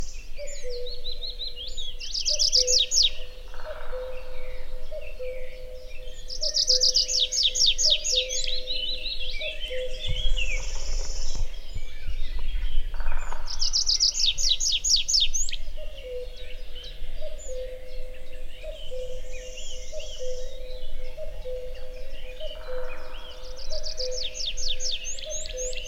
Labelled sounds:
Tree Pipit (Anthus trivialis)
- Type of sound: song
- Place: Biebrza Marshes, Poland
- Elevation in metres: 110
- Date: 2018-04-29 05:45